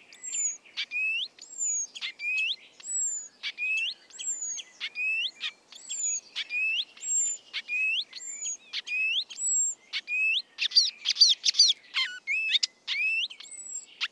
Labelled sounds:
Icterine Warbler (Hippolais icterina)
- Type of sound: song